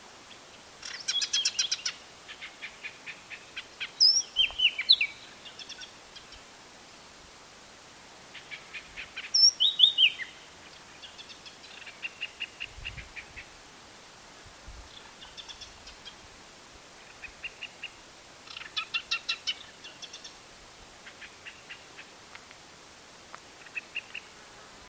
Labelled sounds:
Chestnut-vented Warbler (Curruca subcoerulea)
- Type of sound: alarm call
- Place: Willowmore, Western District, Eastern Cape, South Africa
- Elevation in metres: 900
- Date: 2017-09-14 07:00